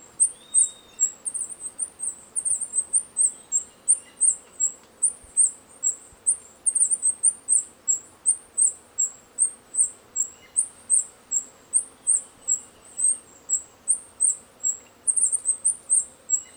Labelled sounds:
Grey-chinned Hermit (Phaethornis griseogularis)
- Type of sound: song